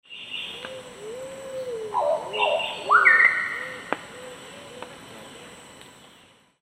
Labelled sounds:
Black Butcherbird (Melloria quoyi)
- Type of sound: Call
- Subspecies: quoyi
- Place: Nekiei, Wario River, East Sepik Province, Papua New Guinea
- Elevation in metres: 65
- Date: 2011-02-26 10:35